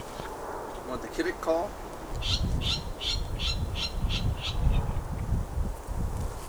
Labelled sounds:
Virginia Rail (Rallus limicola)
- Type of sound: call
- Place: Boulder, Boulder County, Colorado, United States
- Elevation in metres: 1600
- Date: 2015-12-20 07:18
- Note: One of my companions proposes to play the "kidick" (or "kicker") call of the species, and the bird promptly laughs him off with the "oinker" call. (No playback used.)